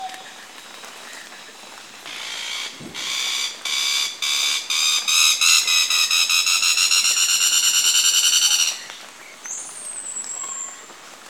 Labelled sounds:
Fire-tufted Barbet (Psilopogon pyrolophus)
- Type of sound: song
- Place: Raub District (near Fraser's Hill), Pahang, Malaysia
- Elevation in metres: 1300
- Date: 2019-10-16 18:30